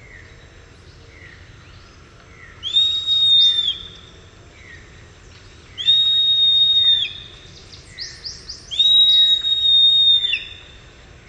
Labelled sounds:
Short-tailed Hawk (Buteo brachyurus)
- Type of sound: song